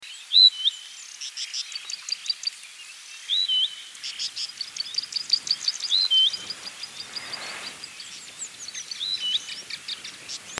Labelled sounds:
Pangani Longclaw (Macronyx aurantiigula)
- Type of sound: call
- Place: Arusha National Park, road to Momela Lakes, Arumeru, Arusha Region, Tanzania
- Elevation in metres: 1500
- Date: 2017-11-09 10:04
- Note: [Yellow-throated Longclaw does not occur at this site or anywhere nearby according to James Wolstencroft]